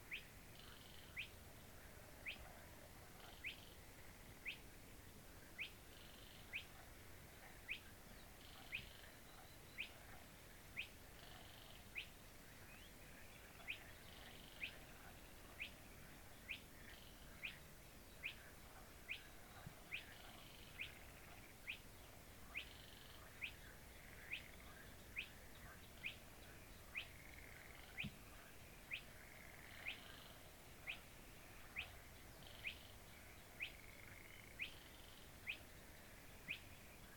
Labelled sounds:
Spotted Crake (Porzana porzana)
- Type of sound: song